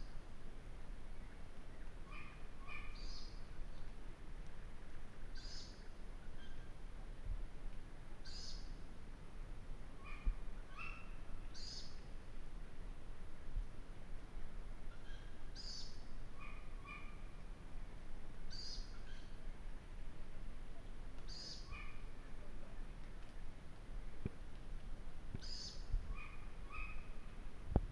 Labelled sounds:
Tawny Owl (Strix aluco)
- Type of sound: begging call